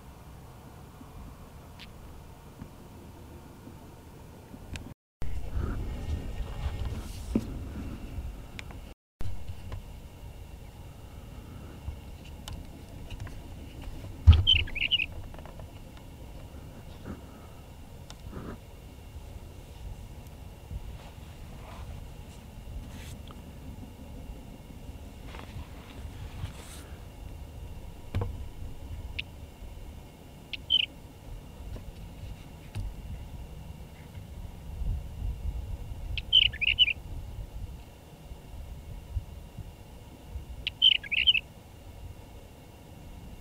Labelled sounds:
Mourning Wheatear (Oenanthe lugens)
- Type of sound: song